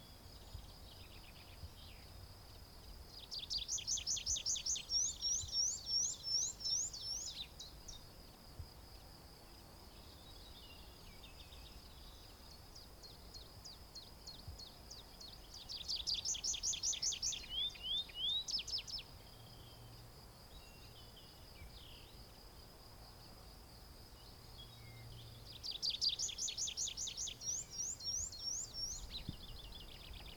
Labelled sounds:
Tree Pipit (Anthus trivialis)
- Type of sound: song